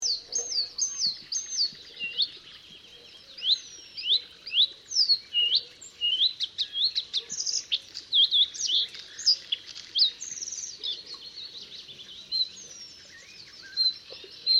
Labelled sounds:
Bluethroat (Luscinia svecica)
- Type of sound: song
- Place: Budy, Biebrza Marshes, Poland
- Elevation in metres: 100
- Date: 2012-05-26 00:00